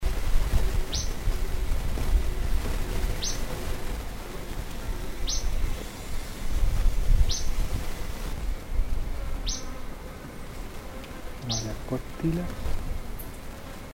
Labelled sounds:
Acadian Flycatcher (Empidonax virescens)
- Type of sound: call
- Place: Santa maria_Boyaca, Colombia
- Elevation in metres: 1100
- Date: 2011-03-01 08:00